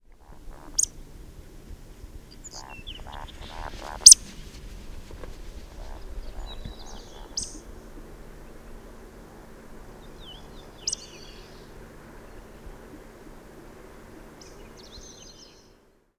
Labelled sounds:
Eurasian Woodcock (Scolopax rusticola)
- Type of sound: flight call, song
- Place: Dønna, Nordland, Norway
- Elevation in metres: 240
- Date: 2015-05-19 23:30